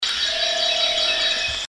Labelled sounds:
Yellow-spotted Barbet (Buccanodon duchaillui)
- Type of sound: song
- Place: Korup National Park, Cameroon
- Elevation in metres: 100
- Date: 2012-03-30 10:00